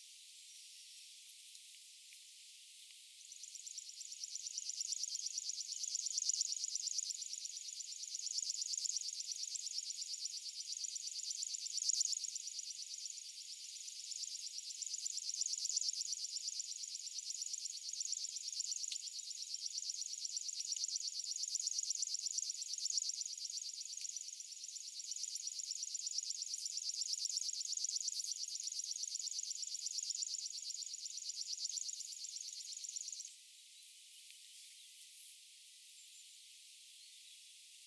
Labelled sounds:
River Warbler (Locustella fluviatilis)
- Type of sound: song